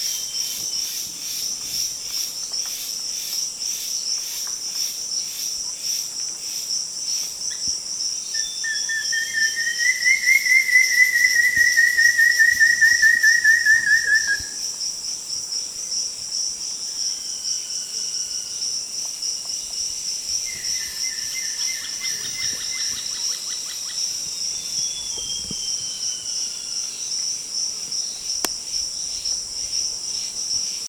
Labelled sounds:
Rufous-fronted Antthrush (Formicarius rufifrons)
- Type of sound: song